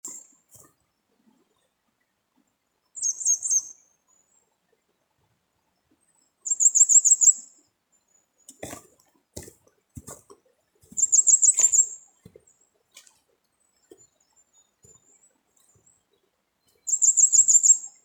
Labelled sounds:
Grey Wagtail (Motacilla cinerea)
- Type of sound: song
- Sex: male
- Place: Satu Mare, Comuna Satu Mare, Harghita County, Romania
- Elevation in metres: 627
- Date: 2022-03-26 08:17